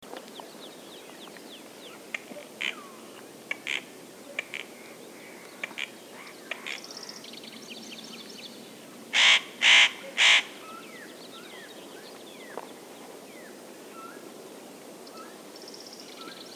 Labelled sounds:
Spotted Nutcracker (Nucifraga caryocatactes)
- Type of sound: call
- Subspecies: macrorhynchos
- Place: Ongudaysky District, Altay, Russian Federation
- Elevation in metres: 2000
- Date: 2013-06-29